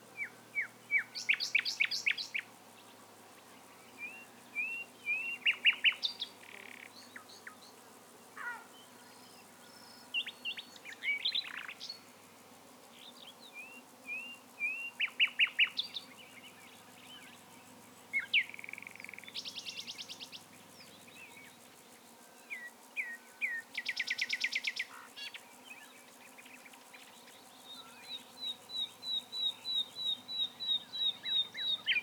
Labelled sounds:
Common Nightingale (Luscinia megarhynchos)
- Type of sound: song